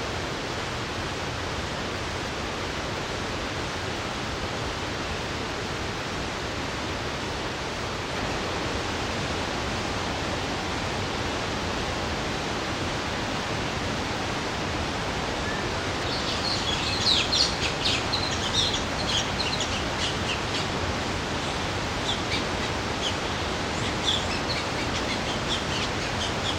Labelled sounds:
Colombian Mountain Grackle (Macroagelaius subalaris)